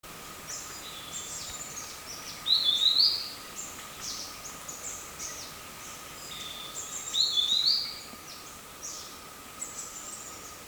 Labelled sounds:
Grey-headed Canary-flycatcher (Culicicapa ceylonensis)
- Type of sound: song
- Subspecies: calochrysea
- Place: Tatkon, Yamethin, Naypyidaw Union Territory, Myanmar
- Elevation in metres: 440
- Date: 2015-10-27 08:00